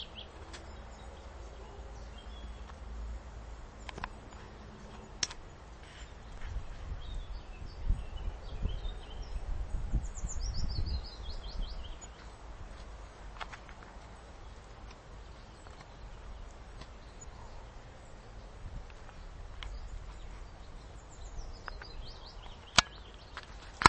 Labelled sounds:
Willow Warbler (Phylloscopus trochilus)
- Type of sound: song
- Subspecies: trochilus
- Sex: male
- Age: adult
- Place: Gmina Kęty (near Kęty), Powiat oświęcimski, Małopolskie, Poland
- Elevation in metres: 280
- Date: 2021-05-06 17:50